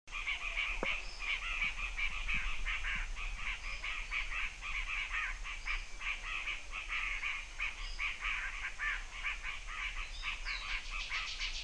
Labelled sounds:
Olive-breasted Greenbul (Arizelocichla kikuyuensis)
- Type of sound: call
- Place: Volcanoes National Park (near Ngiko), Musanze, North-Kivu, Rwanda
- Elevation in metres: 2900
- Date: 2013-11-10 09:40
- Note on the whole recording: Some high-pass filtering used. Possibly alarm calls actually